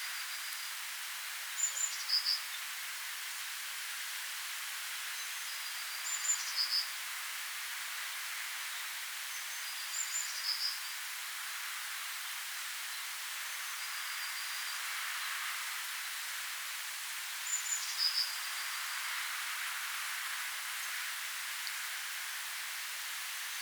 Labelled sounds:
Eurasian Blue Tit (Cyanistes caeruleus)
- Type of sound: song